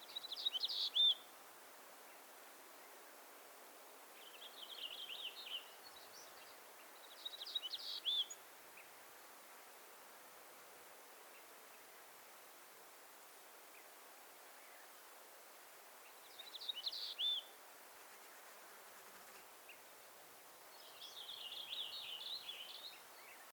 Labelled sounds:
Black-throated Grey Warbler (Setophaga nigrescens)
- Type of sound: song